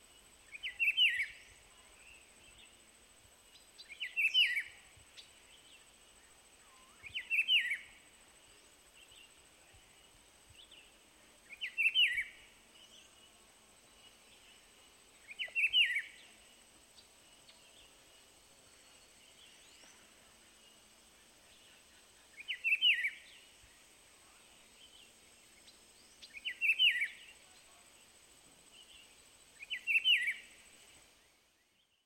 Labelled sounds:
Rufous-browed Peppershrike (Cyclarhis gujanensis)
- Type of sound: song
- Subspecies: gujanensis
- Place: Saül, French Guiana
- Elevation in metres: 220
- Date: 2017-08-27 12:00
- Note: In the village of Saül